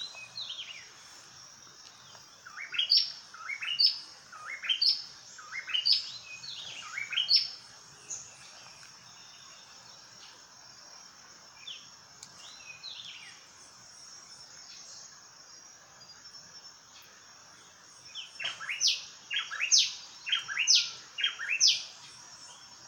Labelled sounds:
Bay Wren (Cantorchilus nigricapillus)
- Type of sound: song